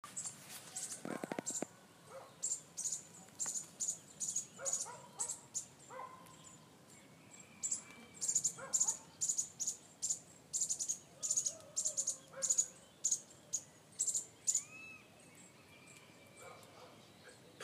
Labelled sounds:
Pallid Spinetail (Cranioleuca pallida)
- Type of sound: alarm call
- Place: Cotia, Cotia, São Paulo, Brazil
- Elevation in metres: 900
- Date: 2016-07-18 07:30